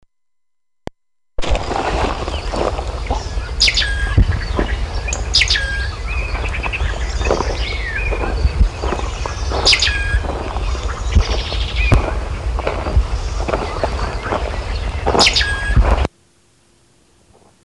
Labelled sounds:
Black-and-white Tanager (Conothraupis speculigera)
- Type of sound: song
- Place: Peru Tocto Trail, Olmos, Peru
- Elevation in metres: 160
- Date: 2008-06-01 16:53